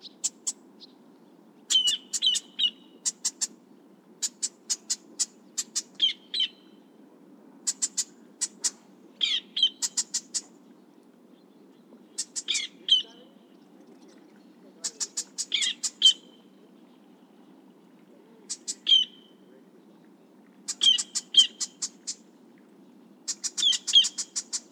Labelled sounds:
Virginia Rail (Rallus limicola)
- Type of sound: song